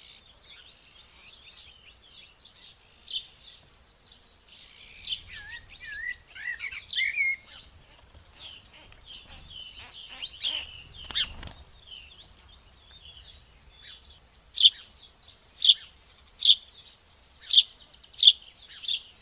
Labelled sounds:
House Sparrow (Passer domesticus)